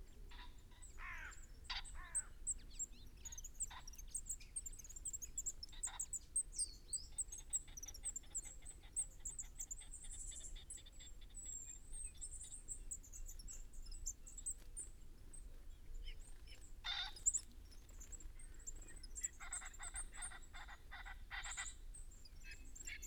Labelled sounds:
Coal Tit (Periparus ater)